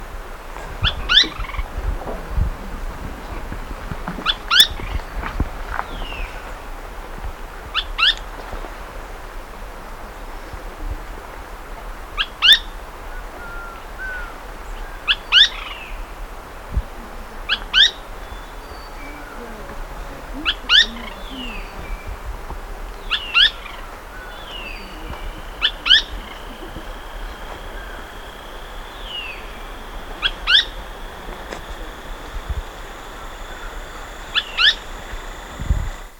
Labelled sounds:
Azara's Spinetail (Synallaxis azarae)
- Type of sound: song
- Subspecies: media
- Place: Bellavista, Tandayapa, Ecuador
- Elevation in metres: 2200
- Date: 1998-03-01
- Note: Note low trill at end of some phrases